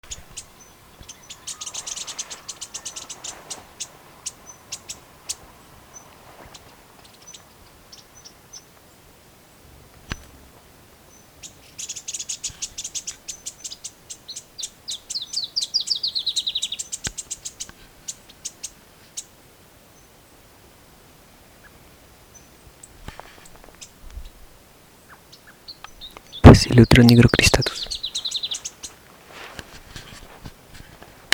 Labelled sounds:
Black-crested Warbler (Myiothlypis nigrocristata)
- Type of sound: call, song
- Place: Parque Chicaque, Cundinamarca, Colombia
- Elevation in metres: 2600
- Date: 2014-06-08 08:30